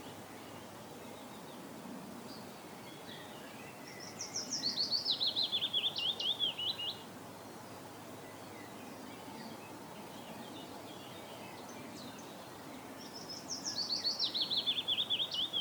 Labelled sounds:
Willow Warbler (Phylloscopus trochilus)
- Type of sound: song